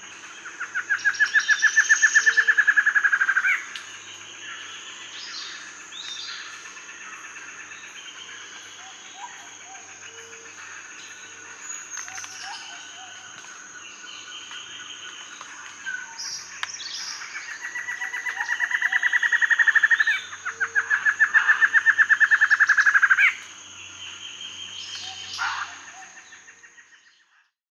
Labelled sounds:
Barred Antshrike (Thamnophilus doliatus)
- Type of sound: song